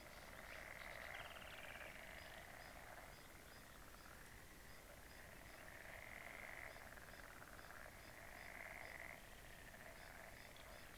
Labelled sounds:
Baillon's Crake (Zapornia pusilla)
- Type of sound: song